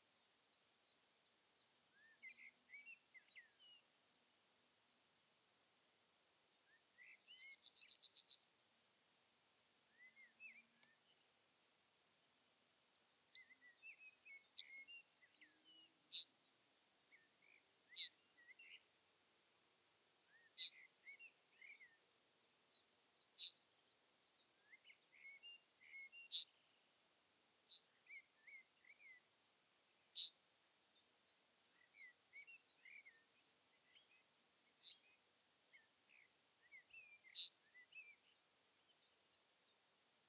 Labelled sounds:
Yellowhammer (Emberiza citrinella)
- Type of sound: song